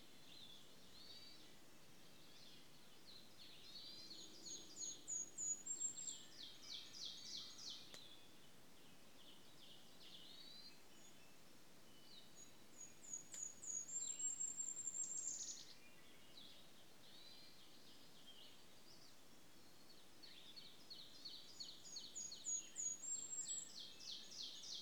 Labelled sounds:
Golden-crowned Kinglet (Regulus satrapa)
- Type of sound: song